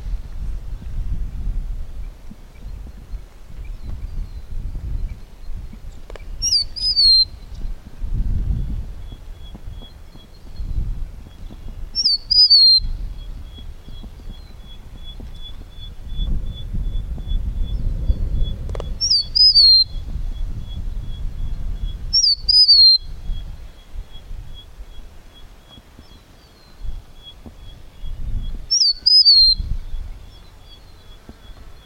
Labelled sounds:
Rufous-naped Lark (Mirafra africana)
- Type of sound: call